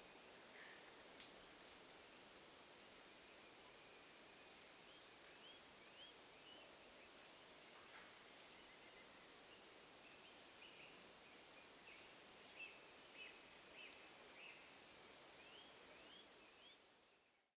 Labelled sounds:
Goldcrest (Regulus regulus)
- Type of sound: call